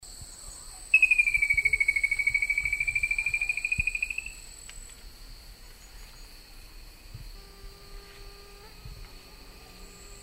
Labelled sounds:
Rufous-capped Antthrush (Formicarius colma)
- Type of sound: song
- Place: Posada Amazonas Lodge. Madre de Dios., Peru
- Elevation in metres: 200
- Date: 2011-12-29